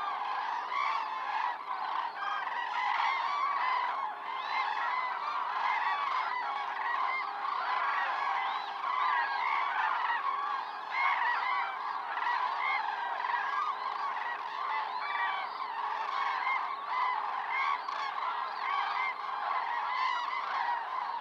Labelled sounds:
Common Crane (Grus grus)